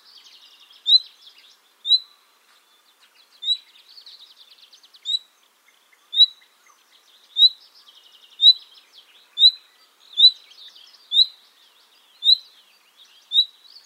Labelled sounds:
Common Nightingale (Luscinia megarhynchos)
- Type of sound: call